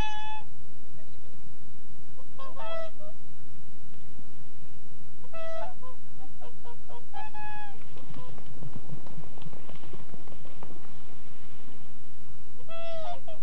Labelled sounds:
Whooper Swan (Cygnus cygnus)
- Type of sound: nocturnal flight call